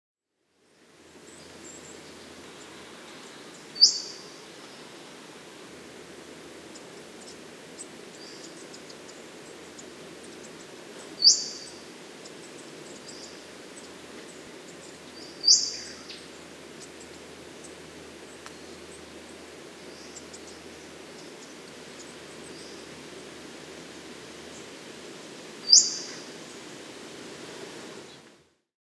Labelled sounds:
Rufous Scrubbird (Atrichornis rufescens)
- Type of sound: call
- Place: Werrikimbe National Park, Australia
- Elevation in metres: 1100
- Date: 2019-07-25 08:00